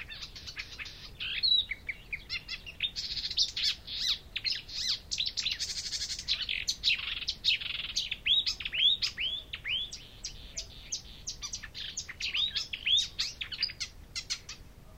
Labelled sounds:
Marsh Warbler (Acrocephalus palustris)
- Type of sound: song